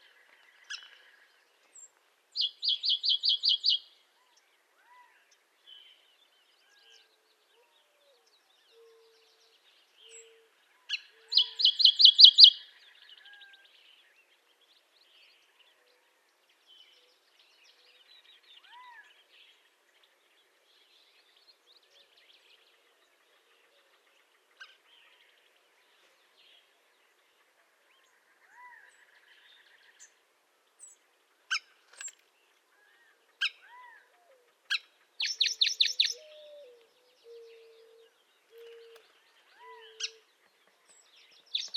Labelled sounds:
Canyon Towhee (Melozone fusca)